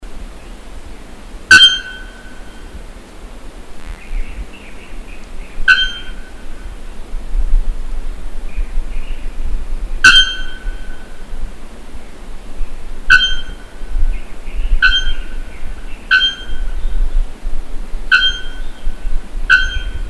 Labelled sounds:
Bare-throated Bellbird (Procnias nudicollis)
- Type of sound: song
- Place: APA Capivari Monos, São Paulo, SP, Brazil
- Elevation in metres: 700
- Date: 2010-09-20 14:00